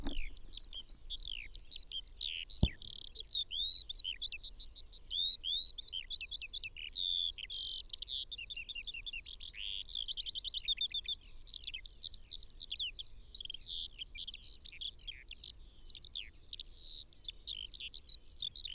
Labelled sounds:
Eurasian Skylark (Alauda arvensis)
- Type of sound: song
- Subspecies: arvensis
- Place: Ryedale District (near West Lutton), North Yorkshire, England, United Kingdom
- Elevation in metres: 110
- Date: 2023-06-27 07:02